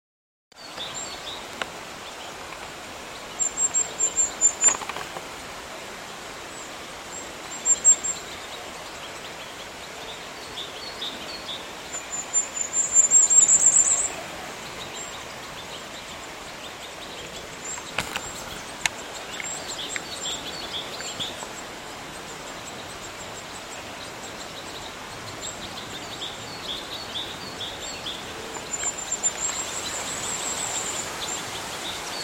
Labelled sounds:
Common Firecrest (Regulus ignicapilla)
- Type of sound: song
- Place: Sarcenas, Isère, Rhône-Alpes, France
- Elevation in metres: 1100
- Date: 2015-03-22 16:30